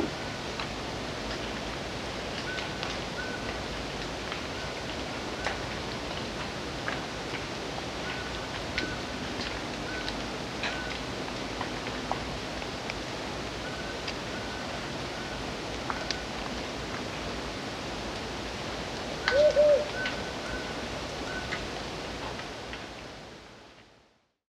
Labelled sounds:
Himalayan Owl (Strix nivicolum)
- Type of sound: song